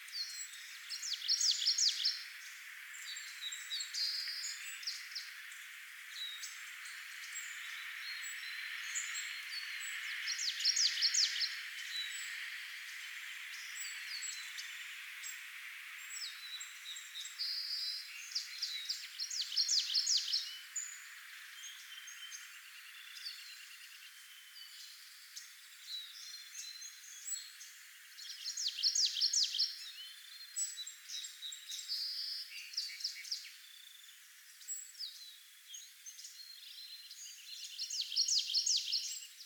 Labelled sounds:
Common Yellowthroat (Geothlypis trichas)
- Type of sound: song
- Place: Parque Ecológico Cañon de Doña Petra, Ensenada, Baja California, Mexico
- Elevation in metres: 50
- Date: 2016-03-26 08:00
- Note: Normalized and High Pass Filter (1800 Hz 36dB) with Audacity. Melospiza melodia in the background